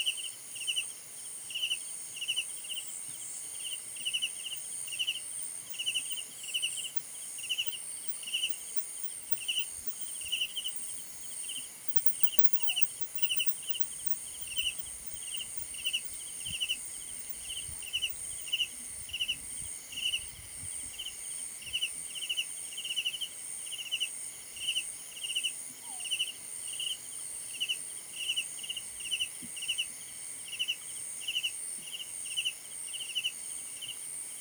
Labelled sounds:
Collared Scops Owl (Otus lettia)
- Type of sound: song